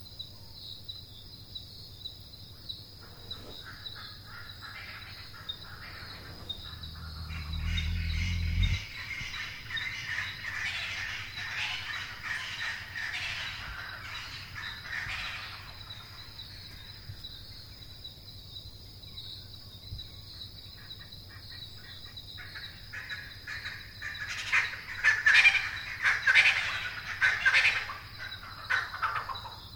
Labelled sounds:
Red-billed Spurfowl (Pternistis adspersus)
- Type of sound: call